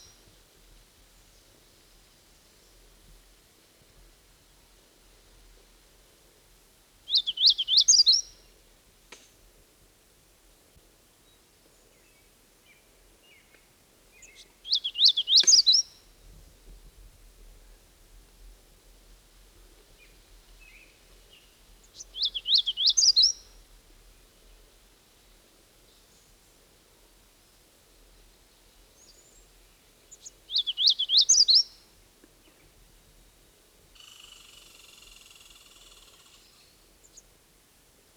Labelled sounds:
Magnolia Warbler (Setophaga magnolia)
- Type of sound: song